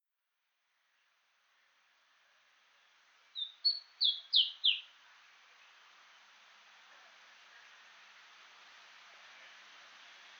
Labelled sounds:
Splendid Sunbird (Cinnyris coccinigastrus)
- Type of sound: song
- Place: Serrekunda, Kanifing Municipal Council, West Coast Region, Gambia
- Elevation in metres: 10
- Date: 2018-10-21 12:51